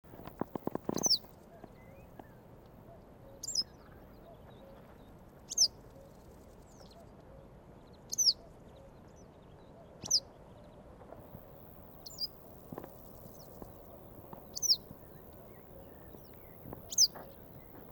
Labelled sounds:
Western Yellow Wagtail (Motacilla flava)
- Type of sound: alarm call
- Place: Mykolaivs'kyi district, Lviv Oblast, Ukraine
- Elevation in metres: 240
- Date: 2018-06-11 22:00
- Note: dense bush in the valley of the river